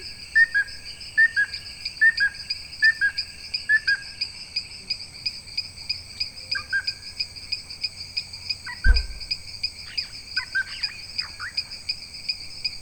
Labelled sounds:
Chestnut-headed Crake (Rufirallus castaneiceps)
- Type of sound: song